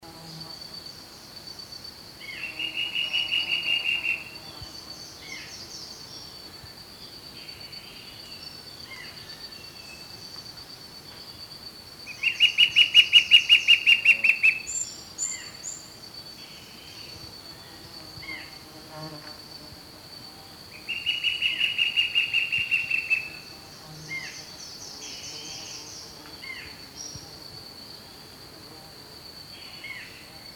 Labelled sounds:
Western Fire-eye (Pyriglena maura)
- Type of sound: song
- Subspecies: castanoptera
- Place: Napo: Napo Galeras, Ecuador
- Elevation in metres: 1175
- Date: 2005-10-01 06:15
- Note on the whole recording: Presumed pair. Humid primary forest